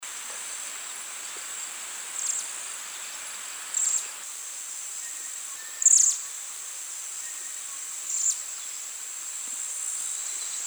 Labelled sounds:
Blue-crowned Hanging Parrot (Loriculus galgulus)
- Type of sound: flight call
- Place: North Siberut, Kepulauan Mentawai, West Sumatra, Indonesia
- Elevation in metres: 50
- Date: 2019-08-26 11:29